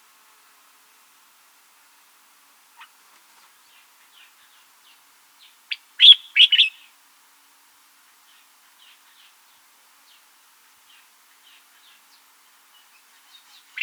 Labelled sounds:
Cape Bulbul (Pycnonotus capensis)
- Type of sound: song